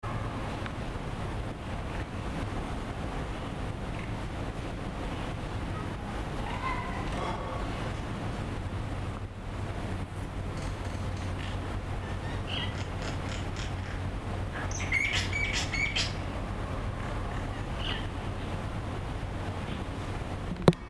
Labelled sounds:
Common Myna (Acridotheres tristis)
- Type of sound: call
- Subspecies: tristis
- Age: adult
- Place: Singinawa Jungle Lodge, Baihar, Balaghat, Madhya Pradesh, India
- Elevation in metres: 550
- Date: 2021-03-24 16:30
- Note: A pair was present at the location. The two birds continually kept on making sounds, probably trying to communicate with each other